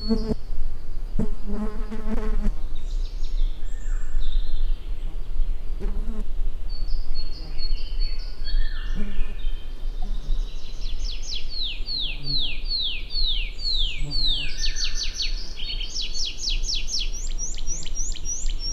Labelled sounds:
Tree Pipit (Anthus trivialis)
- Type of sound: song